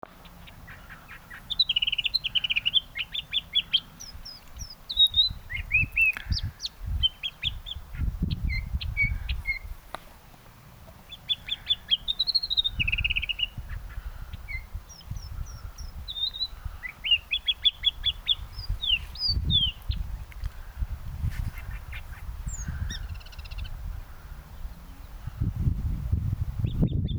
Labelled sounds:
Chestnut-vented Warbler (Curruca subcoerulea)
- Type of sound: song
- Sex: male
- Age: adult
- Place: Polokwane NR ringsite, Polokwane, Limpopo, South Africa
- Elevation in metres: 1300
- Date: 2020-03-07 08:00